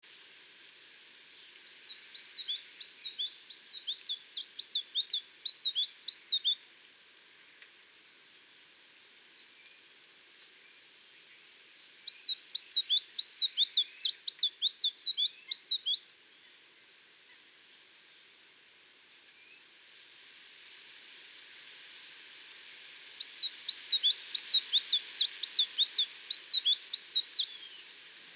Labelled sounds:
Common Chiffchaff (Phylloscopus collybita)
- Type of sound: song
- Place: Kunashaksky District, Chelyabinskaya oblast, Russian Federation
- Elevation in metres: 180
- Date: 2007-06-04 05:30